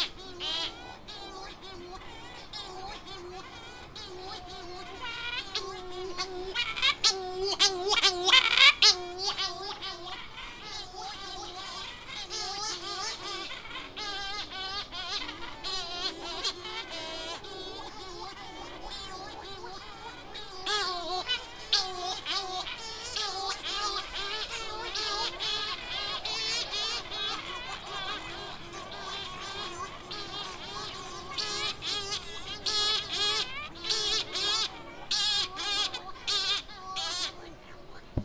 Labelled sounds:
Cory's Shearwater (Calonectris borealis)
- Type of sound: song